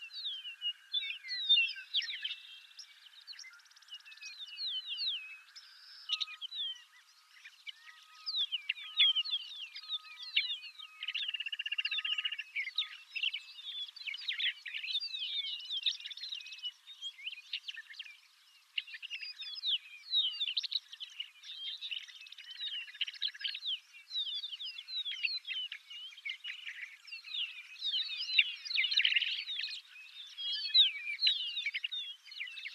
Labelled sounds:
Western Meadowlark (Sturnella neglecta)